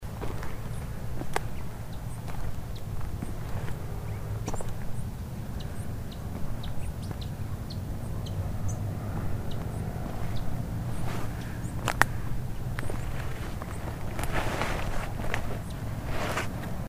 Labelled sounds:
Cinnamon Warbling Finch (Poospiza ornata)
- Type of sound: call
- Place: Aeropuerto de la ciudad de La Rioja, prov. La Rioja, Argentina
- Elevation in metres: 200
- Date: 2012-04-24